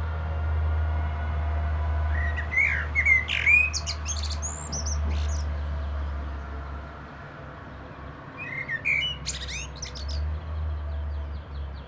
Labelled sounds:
Common Blackbird (Turdus merula)
- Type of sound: song